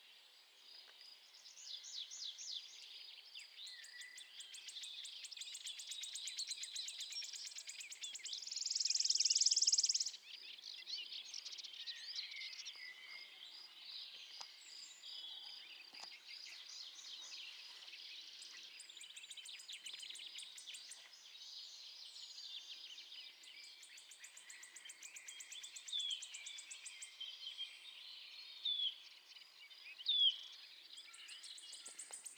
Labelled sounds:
Wood Warbler (Phylloscopus sibilatrix)
- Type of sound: song